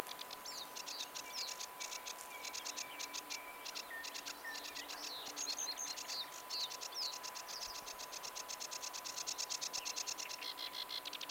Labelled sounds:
Sedge Warbler (Acrocephalus schoenobaenus)
- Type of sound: song
- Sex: male
- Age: adult
- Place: Dubrava, Brescki rajon, Brest Region, Belarus
- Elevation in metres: 160
- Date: 2023-05-31 08:56
- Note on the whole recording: Also, the bird was singing in a flight. Another bird called closer in a bush